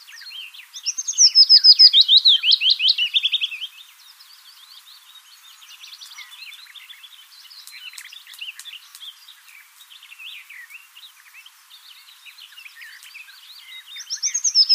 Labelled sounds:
Willow Warbler (Phylloscopus trochilus)
- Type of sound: song
- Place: Liminka, Oulu, Northern Ostrobothnia, Finland
- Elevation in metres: 10
- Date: 2016-05-28 13:00